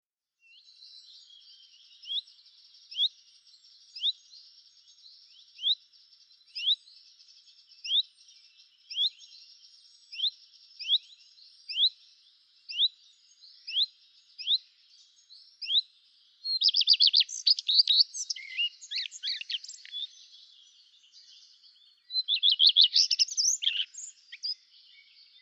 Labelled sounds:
Common Redstart (Phoenicurus phoenicurus)
- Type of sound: call
- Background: Winterkoning)
- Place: De Biesbosch, Noord-Brabant, Netherlands
- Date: 2007-04-15 11:40
- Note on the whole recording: First calls, then song of a male